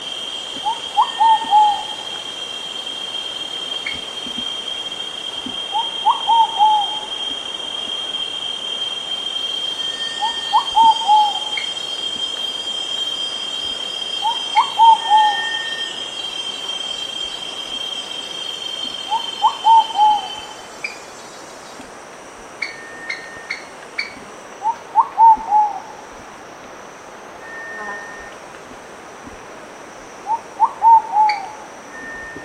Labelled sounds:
Ruddy Pigeon (Patagioenas subvinacea)
- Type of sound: song
- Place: Kourou, piste de la Montagne Plomb, French Guiana
- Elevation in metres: 10
- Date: 2018-10-14 16:00